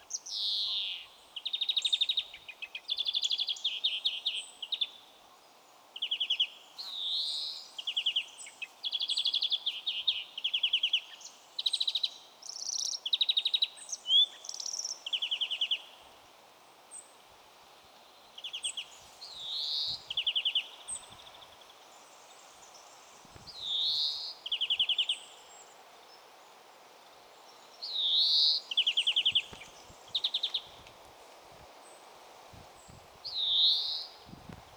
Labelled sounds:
European Greenfinch (Chloris chloris)